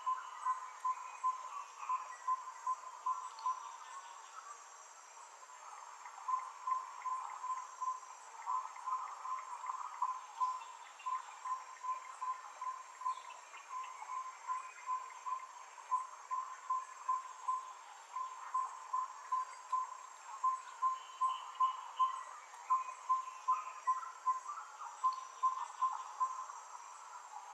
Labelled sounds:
Yellow-rumped Tinkerbird (Pogoniulus bilineatus)
- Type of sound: song